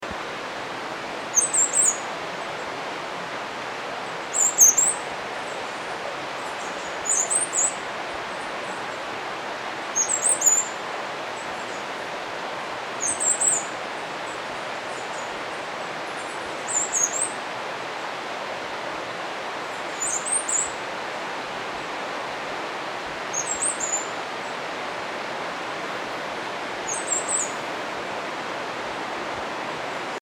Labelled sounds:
Wrenthrush (Zeledonia coronata)
- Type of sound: call
- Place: Copey District, Dota, San José, Costa Rica
- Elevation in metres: 2600
- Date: 2019-07-25 08:00